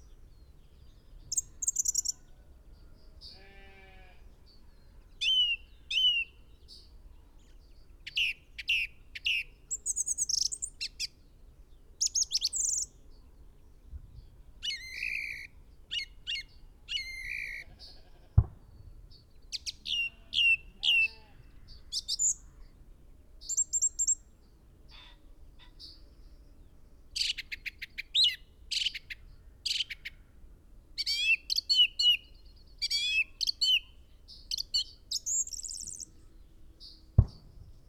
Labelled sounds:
Song Thrush (Turdus philomelos)
- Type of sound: song